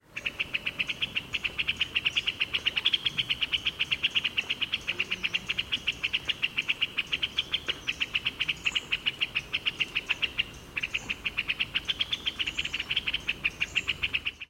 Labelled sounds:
Puff-throated Bulbul (Alophoixus pallidus)
- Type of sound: call
- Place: Doi Ang Khang, North Western Thailand, Thailand
- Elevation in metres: 1400
- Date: 2011-12-16 06:00